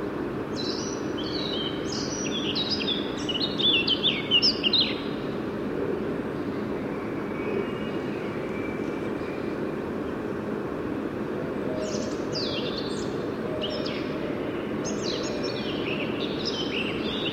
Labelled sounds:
Eurasian Blackcap (Sylvia atricapilla)
- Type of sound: song